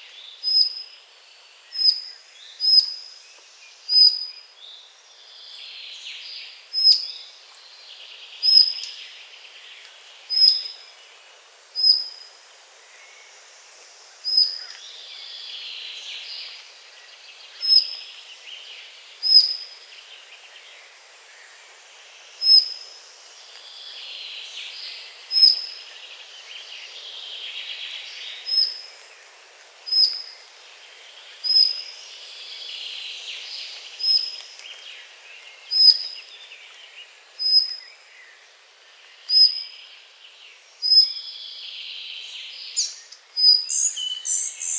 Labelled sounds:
Collared Flycatcher (Ficedula albicollis)